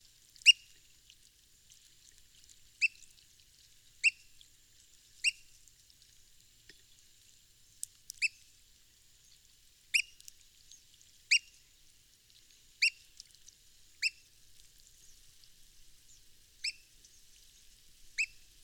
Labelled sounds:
American Oystercatcher (Haematopus palliatus)
- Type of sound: alarm call
- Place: Ahome, Sinaloa, Mexico
- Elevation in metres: 0
- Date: 2020-06-23 09:30